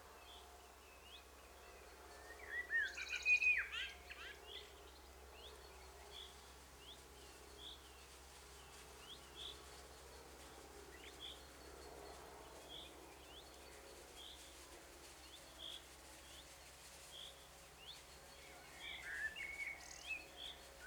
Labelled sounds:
Common Blackbird (Turdus merula)
- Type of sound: song